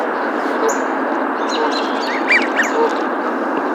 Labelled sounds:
American Wigeon (Mareca americana)
- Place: Grass Lake Park (near Minneapolis), Hennepin County, Minnesota, United States
- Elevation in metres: 260
- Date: 2023-10-22 09:00